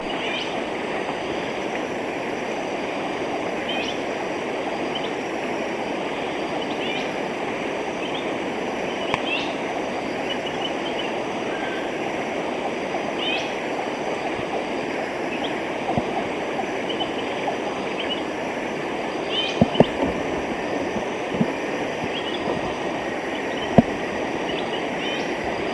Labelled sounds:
Finsch's Bulbul (Iole finschii)
- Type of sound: call
- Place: Teunom, Aceh Jaya, Aceh, Indonesia
- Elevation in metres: 30
- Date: 2007-07-17 11:14